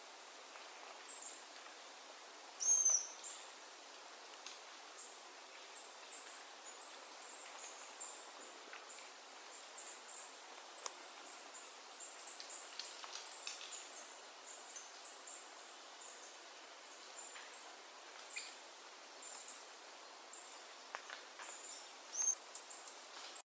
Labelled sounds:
Buff-banded Tyrannulet (Mecocerculus hellmayri)
- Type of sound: call?